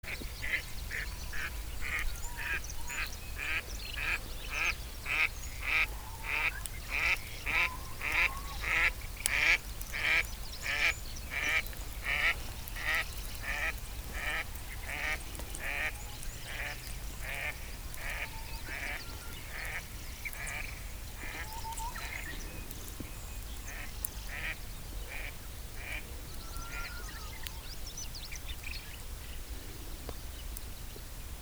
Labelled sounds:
Eastern Spot-billed Duck (Anas zonorhyncha)
- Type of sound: call
- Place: Khasanskiy rayon, Primorskiy kray, Russian Federation
- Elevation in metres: 130
- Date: 2015-04-24 07:00